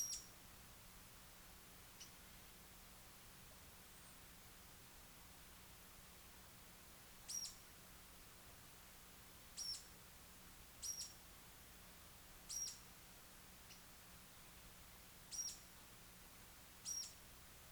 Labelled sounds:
Rufous-breasted Flycatcher (Leptopogon rufipectus)
- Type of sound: song